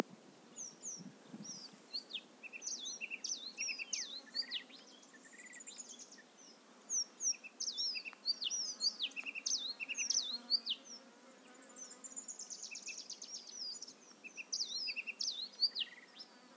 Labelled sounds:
Redthroat (Pyrrholaemus brunneus)
- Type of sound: song
- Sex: male
- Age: adult
- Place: Camel Soak, Perenjori, Shire of Perenjori, Western Australia, Australia
- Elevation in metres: 320
- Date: 2022-09-29 09:00